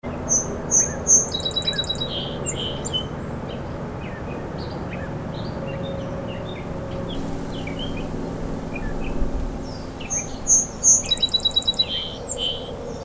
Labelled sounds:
Song Sparrow (Melospiza melodia)
- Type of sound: song
- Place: Cove Lake State Park, Caryville, Tenessee, United States
- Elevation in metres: 800
- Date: 2011-06-01